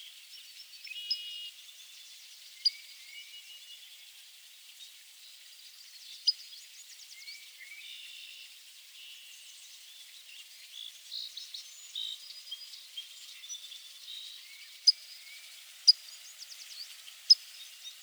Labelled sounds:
Solitary Sandpiper (Tringa solitaria)
- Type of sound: call